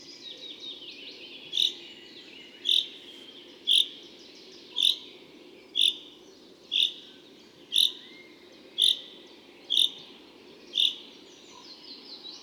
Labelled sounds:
Common Chaffinch (Fringilla coelebs)
- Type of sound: call
- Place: Penderi, Valles pagasts, Latvia
- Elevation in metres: 40
- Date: 2006-06-10 06:46